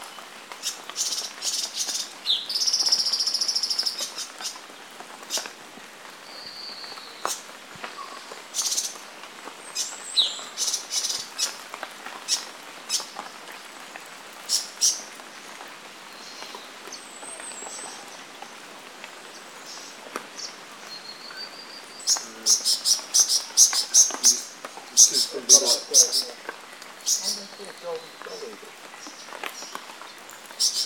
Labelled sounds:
Orange-bellied Leafbird (Chloropsis hardwickii)
- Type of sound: call
- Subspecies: malayana
- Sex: male
- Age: adult
- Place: Raub District (near Fraser's Hill), Pahang, Malaysia
- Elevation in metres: 1300
- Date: 2019-10-18 18:00